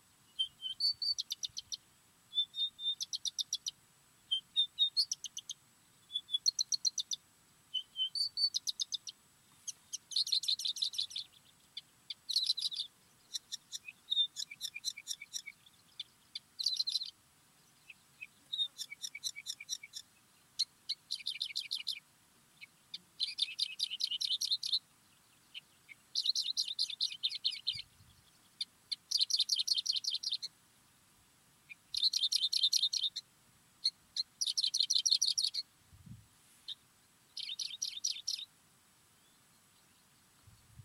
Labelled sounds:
Melodious Lark (Mirafra cheniana)